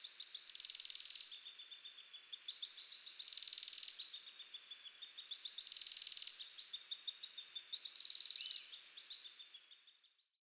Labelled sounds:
Thorn-tailed Rayadito (Aphrastura spinicauda)